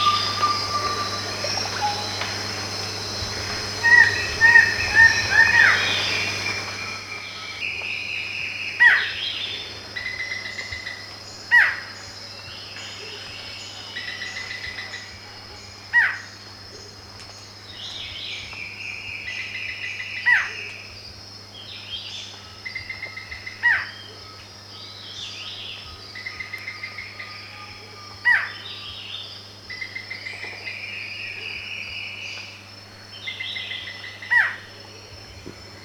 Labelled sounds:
Mouse-colored Antshrike (Thamnophilus murinus)
- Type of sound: call
- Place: Yasuni Research Station, Ecuador
- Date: 2002-09-23 06:40